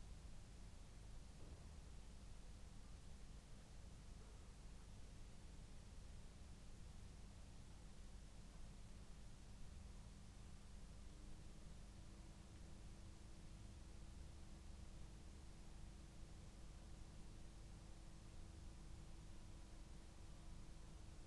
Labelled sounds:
Tawny Owl (Strix aluco)
- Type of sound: call